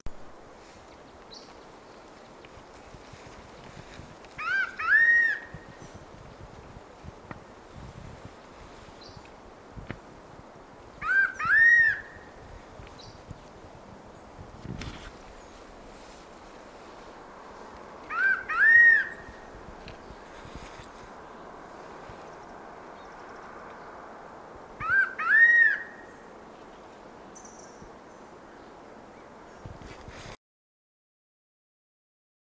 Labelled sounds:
Great Parrotbill (Conostoma aemodium)
- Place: Pelela Pass, Bhutan
- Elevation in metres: 3200